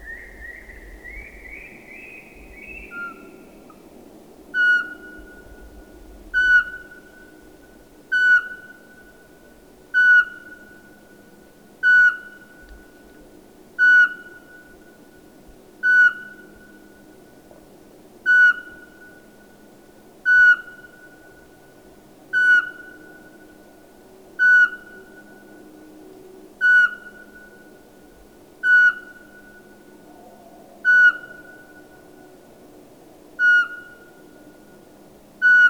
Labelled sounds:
Eurasian Pygmy Owl (Glaucidium passerinum)